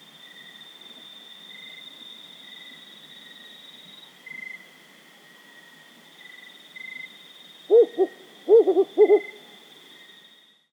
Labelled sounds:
African Wood Owl (Strix woodfordii)
- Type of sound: song